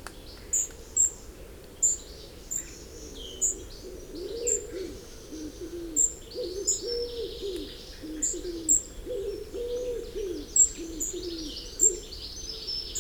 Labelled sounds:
Spotted Flycatcher (Muscicapa striata)